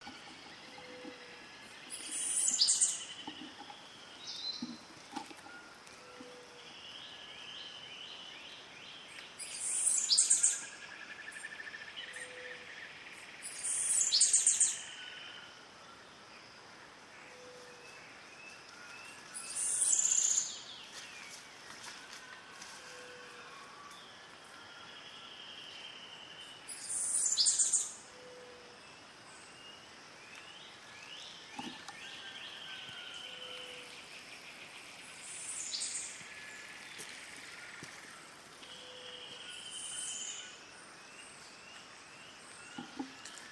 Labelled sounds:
Slate-colored Seedeater (Sporophila schistacea)
- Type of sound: song
- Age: adult
- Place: Tapete verde - Parauapebas, Pará, Brazil
- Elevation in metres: 170
- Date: 2023-09-08 6:30
- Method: in the hand